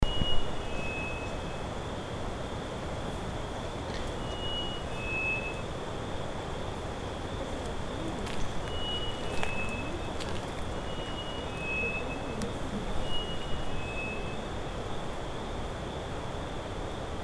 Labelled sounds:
Chestnut-breasted Wren (Cyphorhinus thoracicus)
- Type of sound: song
- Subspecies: dichrous
- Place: SFF Otun-Quimbaya, Risaralda, Colombia
- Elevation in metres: 1900
- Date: 2018-03-30 12:10